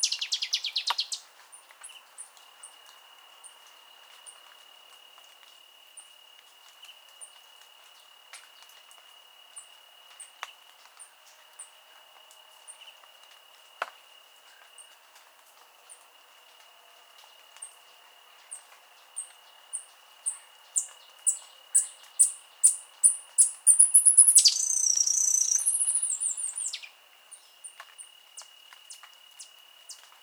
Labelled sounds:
Common Bush Tanager (Chlorospingus flavopectus)
- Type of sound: song